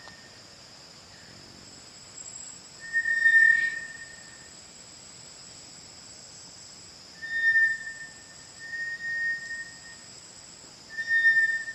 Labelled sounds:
Cinereous Tinamou (Crypturellus cinereus)